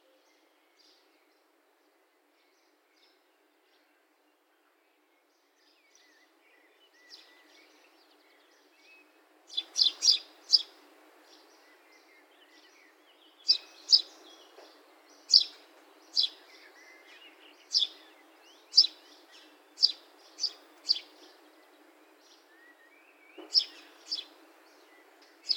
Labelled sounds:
House Sparrow (Passer domesticus)